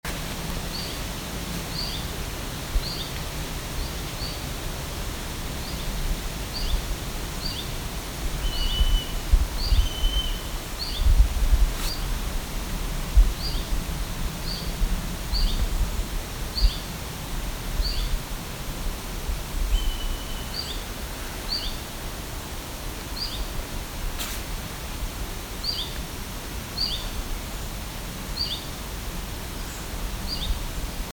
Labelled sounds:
Common Chiffchaff (Phylloscopus collybita)
- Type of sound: call
- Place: Savigny-lès-Beaune, Côte-d'Or, Bourgogne Franche-Comté, France
- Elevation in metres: 260
- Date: 2017-07-26 10:00
- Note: Again deep in a dark, damp pine forest in a valley of the cotê. Again I thought of flycatchers but could not find a match for this bird either. The call reminds me of Great Creasted Flycatcher from North America. Any help is appreciated. Thanks, Gary